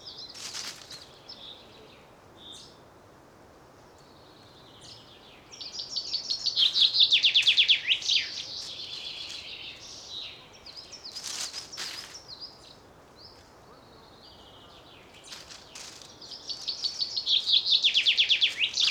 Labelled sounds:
Common Chaffinch (Fringilla coelebs)
- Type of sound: song